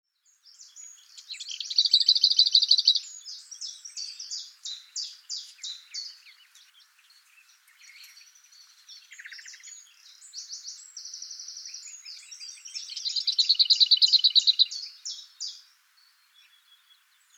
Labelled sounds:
Lesser Whitethroat (Curruca curruca)
- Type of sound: song
- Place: Waalsdorpervlakte, Meijendel, Wassenaar, ZH, Netherlands
- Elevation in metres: 3
- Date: 2014-05-23 08:25